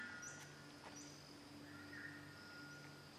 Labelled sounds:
Long-tailed Hermit (Phaethornis superciliosus)
- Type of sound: flight call
- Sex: male
- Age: adult
- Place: FLONA de Carajás, Brazil
- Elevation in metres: 700
- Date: 2023-09-09 12:18
- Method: in the hand